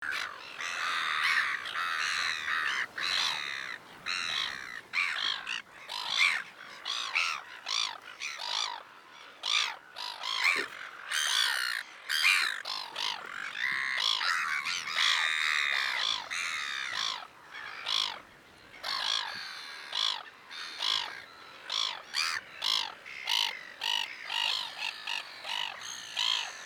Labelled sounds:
Silver Gull (Chroicocephalus novaehollandiae)
- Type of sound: call
- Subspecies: scopulinus
- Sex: female, male
- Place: Harington Point, Dunedin City, Otago, New Zealand
- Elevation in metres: 70
- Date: 2013-10-11 14:30